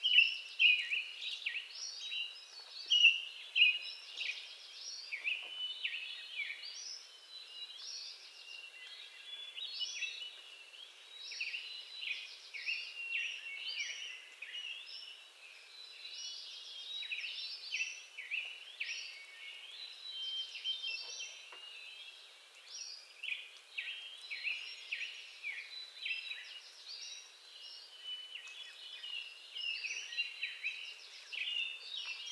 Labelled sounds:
American Robin (Turdus migratorius)
- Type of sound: dawn song